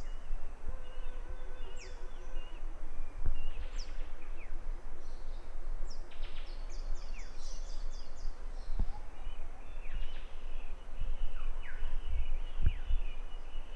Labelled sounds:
Mistletoebird (Dicaeum hirundinaceum)
- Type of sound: song